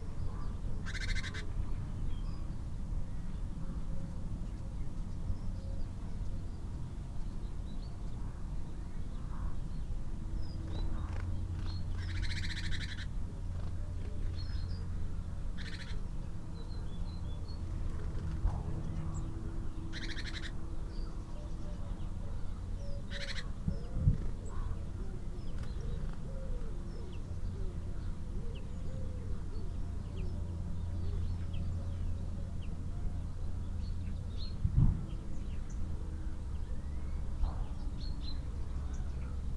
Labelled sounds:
Great Tit (Parus major)
- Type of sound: call